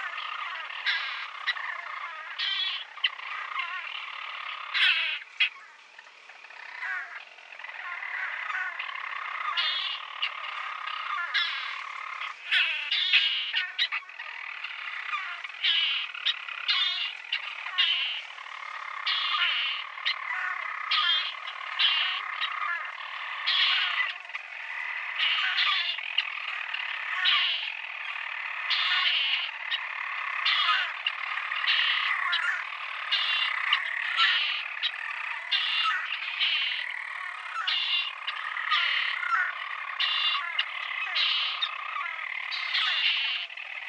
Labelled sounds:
European Storm Petrel (Hydrobates pelagicus)